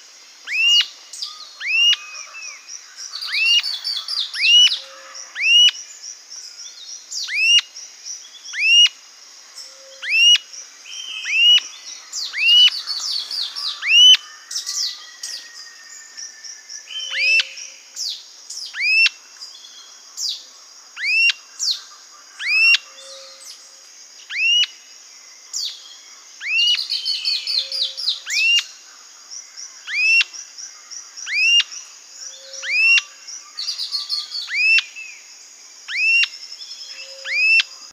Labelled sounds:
Bluish-fronted Jacamar (Galbula cyanescens)
- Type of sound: call